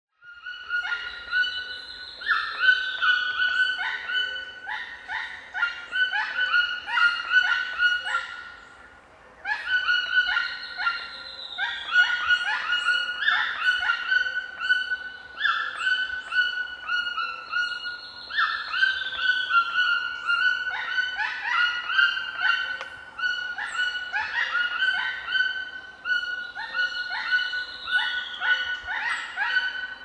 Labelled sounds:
White-throated Toucan (Ramphastos tucanus)
- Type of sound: song
- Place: Sinop, Mato Grosso, Brazil
- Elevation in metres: 360
- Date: 2016-08-01 06:30